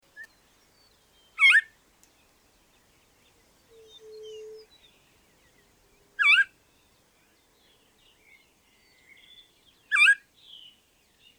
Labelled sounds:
Long-billed Thrasher (Toxostoma longirostre)
- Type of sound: call, song
- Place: Laguna Atascosa NWR, Cameron Co., Texas, United States
- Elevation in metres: 0
- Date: 2012-04-17 07:05
- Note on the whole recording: natural vocalization; various call types and some snippets of song from a bit perched fairly low in a large bush in dense thorn scrub